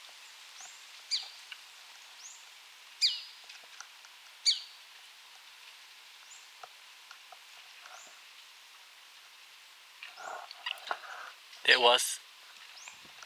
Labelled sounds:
Grey-rumped Treeswift (Hemiprocne longipennis)